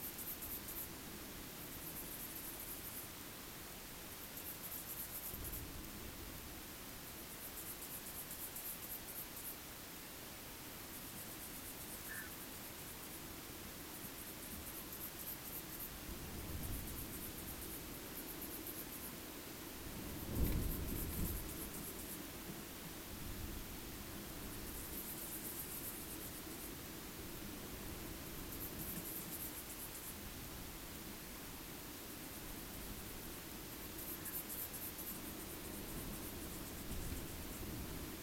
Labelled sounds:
Black-crowned Night Heron (Nycticorax nycticorax)
- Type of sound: nocturnal flight call